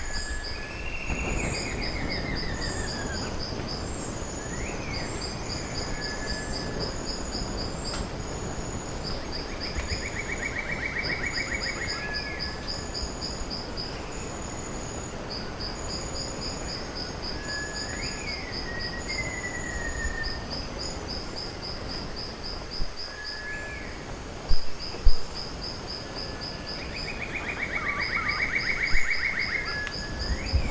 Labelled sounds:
Buff-throated Woodcreeper (Xiphorhynchus guttatus)
- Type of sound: song
- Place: Novo Repartimento, Pará, Brazil
- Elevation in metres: 130
- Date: 2018-01-21 08:00